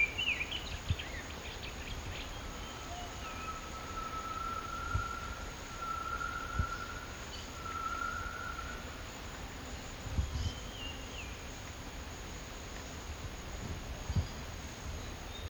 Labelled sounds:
Blue-black Grosbeak (Cyanoloxia cyanoides)